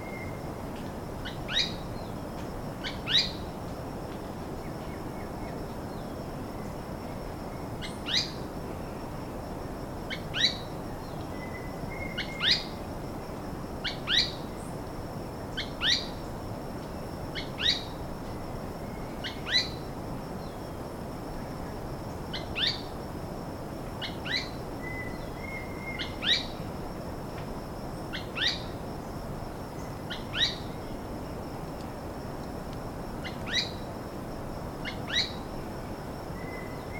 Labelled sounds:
Azara's Spinetail (Synallaxis azarae)